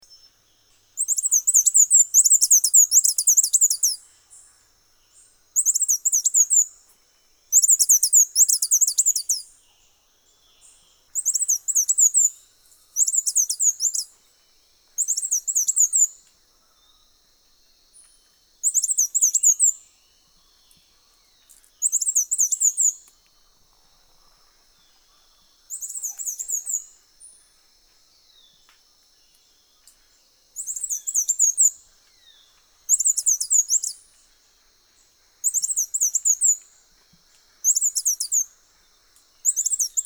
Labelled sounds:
Pale-tailed Barbthroat (Threnetes leucurus)
- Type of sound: song
- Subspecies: cervinicauda
- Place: El Para, east of Archidona, Napo, Ecuador
- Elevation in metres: 750
- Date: 2011-01-24 09:30
- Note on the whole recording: natural vocalization from a bird lekking about a foot off the ground